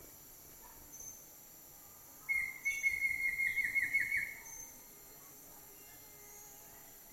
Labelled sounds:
Mayan Antthrush (Formicarius moniliger)
- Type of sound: song
- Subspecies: moniliger
- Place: Bonampak, Chiapas, Mexico
- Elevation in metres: 320
- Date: 2010-07-23